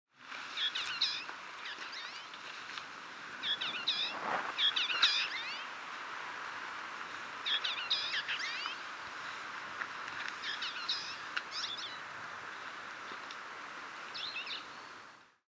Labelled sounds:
Twite (Linaria flavirostris)